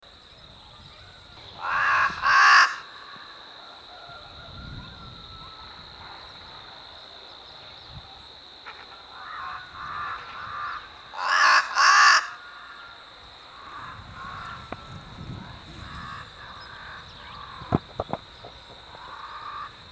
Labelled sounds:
Cape Crow (Corvus capensis)
- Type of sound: call
- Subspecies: kordofanensis
- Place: Murungaru area, North Kinangop, Nyandarua County, Kenya
- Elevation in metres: 2400
- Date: 2020-03-12 08:00